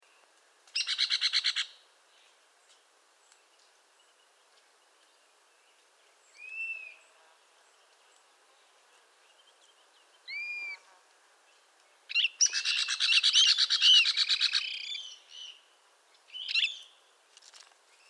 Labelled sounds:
Arizona Woodpecker (Leuconotopicus arizonae)
- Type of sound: call
- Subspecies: arizonae
- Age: adult
- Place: South Fork Cave Creek Canyon, Chiricahua Mountains, Cochise County, Arizona, United States
- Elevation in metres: 1500
- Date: 2020-04-28 08:01